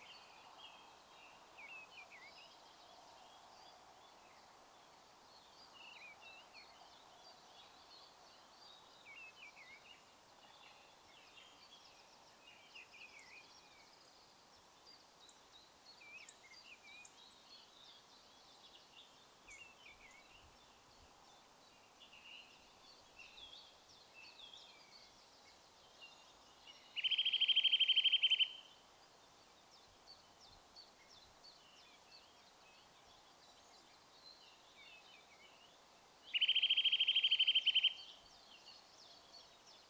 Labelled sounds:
Eurasian Nuthatch (Sitta europaea)